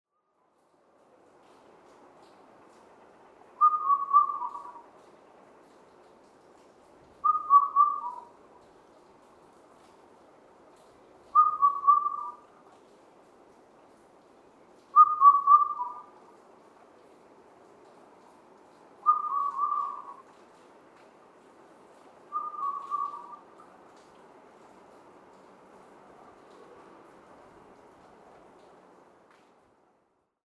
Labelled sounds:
Indian Cuckoo (Cuculus micropterus)
- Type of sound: song
- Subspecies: micropterus
- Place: Tianlin Community, Shanghai, China
- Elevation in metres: 10
- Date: 2021-05-30 20:54
- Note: Tascam DR-44WL as a NocMig monitor